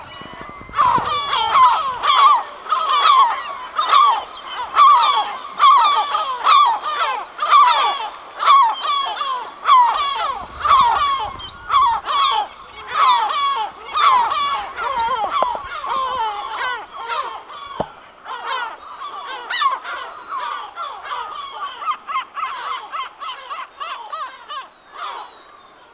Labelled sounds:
Yellow-legged Gull (Larus michahellis)
- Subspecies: lusitanicus
- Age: adult, juvenile, nestling
- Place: Peniche, Leiria District, Portugal
- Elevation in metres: 30
- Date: 2023-07-19 21:00